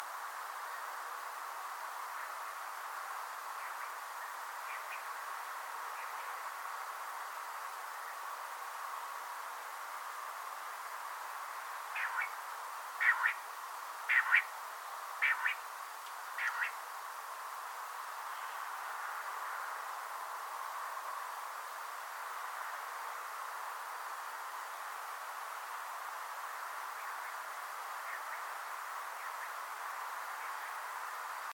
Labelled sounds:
Common Quail (Coturnix coturnix)
- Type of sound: flight call, nocturnal flight call
- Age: adult
- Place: Great Britain (near Shirley), West Midlands, England, United Kingdom
- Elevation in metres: 130
- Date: 2022-05-25 01:00
- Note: Recording of Quail migrating over a suburban garden has been modified by a High Pass Filter (1000hz 24db) to reduce background traffic noise